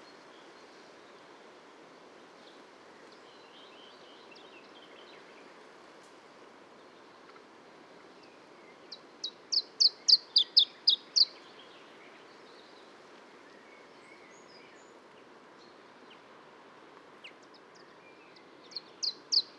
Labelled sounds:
Iberian Chiffchaff (Phylloscopus ibericus)
- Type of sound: song